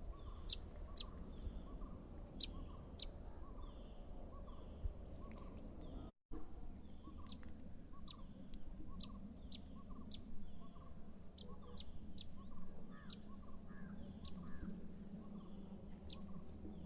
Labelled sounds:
Tickell's Leaf Warbler (Phylloscopus affinis)
- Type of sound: call